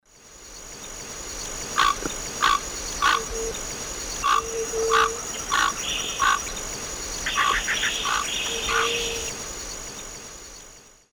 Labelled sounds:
Comb Duck (Sarkidiornis sylvicola)
- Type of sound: flight call, flight calls
- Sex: female
- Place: Loja: Lalamor, Ecuador
- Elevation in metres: 150